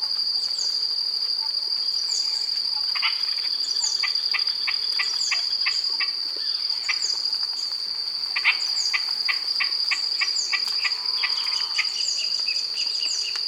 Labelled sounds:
Henna-capped Foliage-gleaner (Clibanornis rectirostris)
- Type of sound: song